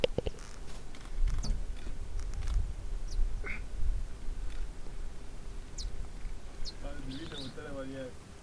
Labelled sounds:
Sinai Rosefinch (Carpodacus synoicus)
- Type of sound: call
- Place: HaArava Region (near Eilat), Be'er Sheva, South District, Israel
- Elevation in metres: 130
- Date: 2018-02-11 14:00